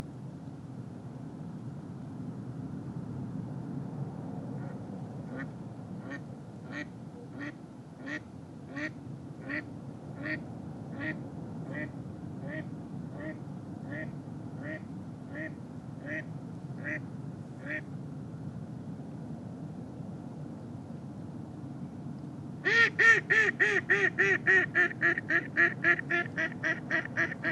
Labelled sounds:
Mallard (Anas platyrhynchos)
- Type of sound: call
- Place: Tacumshane, Wexford, County Wexford, Ireland
- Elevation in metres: 0
- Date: 2022-02-06 08:00